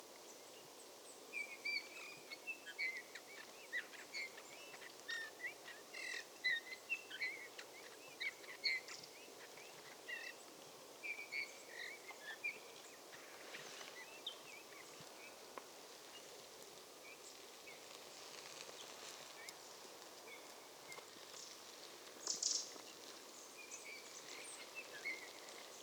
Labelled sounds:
Eurasian Bullfinch (Pyrrhula pyrrhula)
- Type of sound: call, song
- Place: Saint-Léger-en-Yvelines, Yvelines, Île-de-France, France
- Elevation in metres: 130
- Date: 2021-01-10 08:00